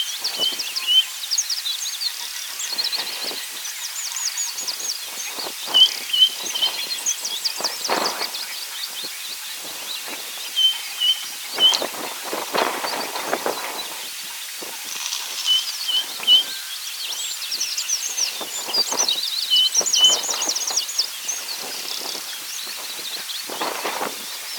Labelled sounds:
Ring Ouzel (Turdus torquatus)
- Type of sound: song